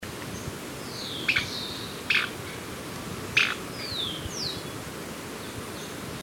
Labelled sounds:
Rufous-crowned Tody-Flycatcher (Poecilotriccus ruficeps)
- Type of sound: call
- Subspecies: ruficeps
- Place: Napo: pass of Cord. de los Guacamayos, Ecuador
- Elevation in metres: 2300
- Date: 1991-01-25